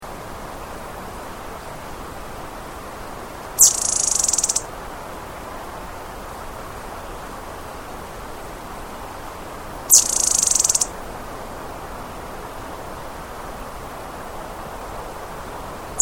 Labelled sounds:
Cinnamon Flycatcher (Pyrrhomyias cinnamomeus)
- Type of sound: song
- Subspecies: pyrrhopterus
- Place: La Libertad, Cañar, Ecuador
- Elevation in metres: 3000
- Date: 2002-08-10 13:35